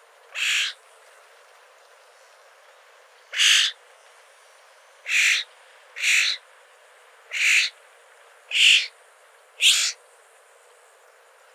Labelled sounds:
Florida Scrub Jay (Aphelocoma coerulescens)
- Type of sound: call